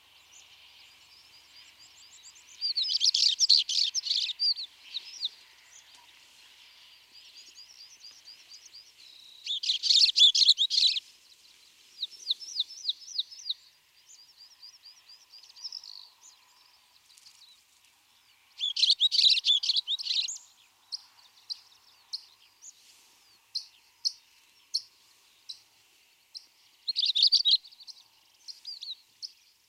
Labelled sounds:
Przevalski's Finch (Urocynchramus pylzowi)
- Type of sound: song